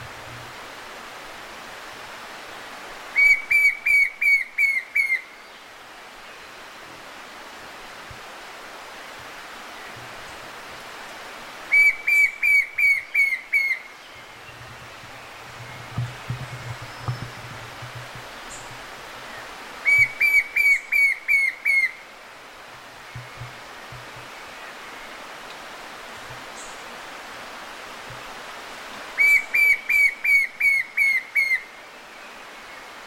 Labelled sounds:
White-shouldered Fire-eye (Pyriglena leucoptera)
- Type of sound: song